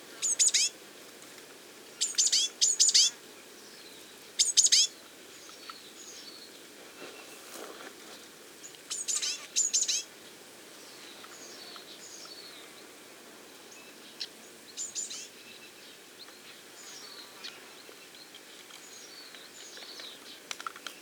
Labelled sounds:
Azure Tit (Cyanistes cyanus)
- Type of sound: call
- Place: Ivolginsky District, Buryatiya Republits, Russian Federation
- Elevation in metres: 500
- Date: 2019-06-24 06:00